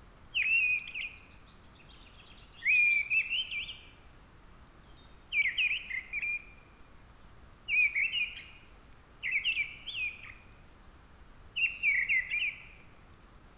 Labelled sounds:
Mistle Thrush (Turdus viscivorus)
- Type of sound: song